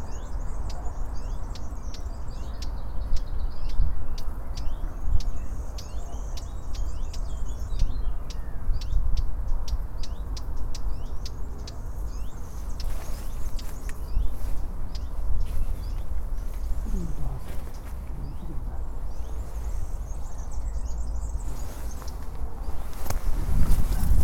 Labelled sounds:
European Serin (Serinus serinus)
- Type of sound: song